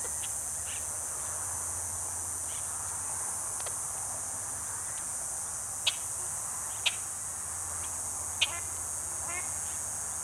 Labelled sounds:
Great-tailed Grackle (Quiscalus mexicanus)
- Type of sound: call